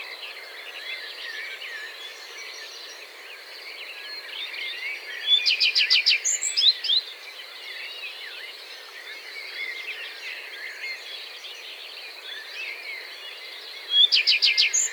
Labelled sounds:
Common Redstart (Phoenicurus phoenicurus)
- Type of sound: song